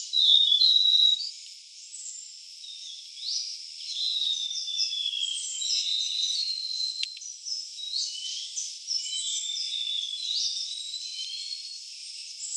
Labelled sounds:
White-browed Shortwing (Brachypteryx montana)
- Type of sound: song
- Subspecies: poliogyna
- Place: Real, Quezon, Calabarzon, Philippines
- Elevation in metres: 700
- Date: 2019-04-04 17:00